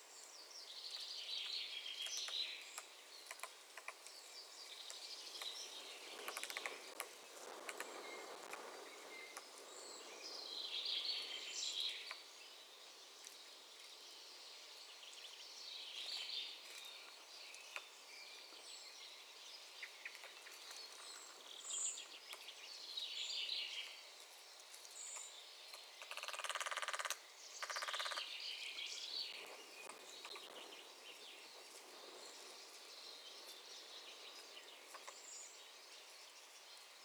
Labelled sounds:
Lesser Spotted Woodpecker (Dryobates minor)